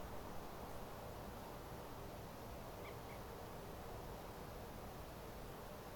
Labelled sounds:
Common Moorhen (Gallinula chloropus)
- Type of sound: nocturnal flight call
- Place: Clevedon, North Somerset, England, United Kingdom
- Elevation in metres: 10
- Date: 2020-08-10 03:00